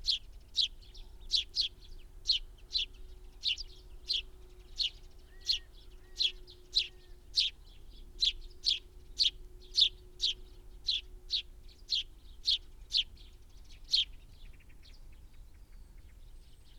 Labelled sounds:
Eurasian Tree Sparrow (Passer montanus)